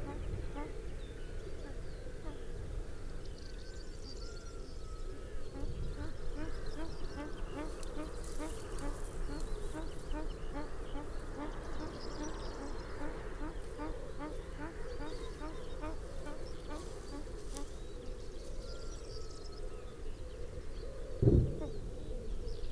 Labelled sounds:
Common Pheasant (Phasianus colchicus)
- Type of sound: call